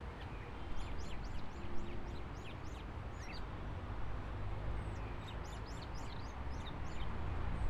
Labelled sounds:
Great Thrush (Turdus fuscater)
- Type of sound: song
- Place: Bogotá, Bogotá, Colombia
- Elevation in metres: 2500
- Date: 2018-08-04 06:30